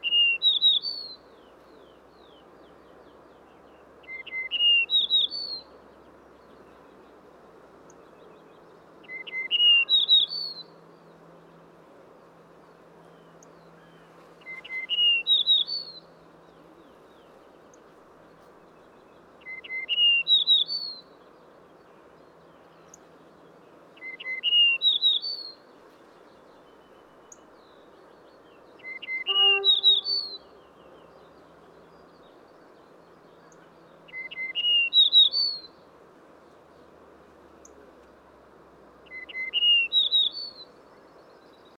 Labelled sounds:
Yellow-breasted Bunting (Emberiza aureola)